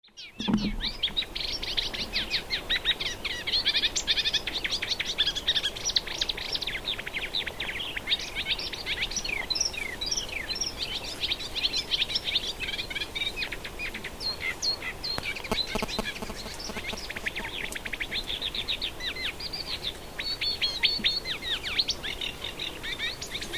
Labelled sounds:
Eurasian Reed Warbler (Acrocephalus scirpaceus)
- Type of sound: song, very marsh warbler like
- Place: Holbakken, Emborg, Ry, Skanderborg Municipality, Central Denmark Region, Denmark
- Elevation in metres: 30
- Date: 2002-05-21 05:30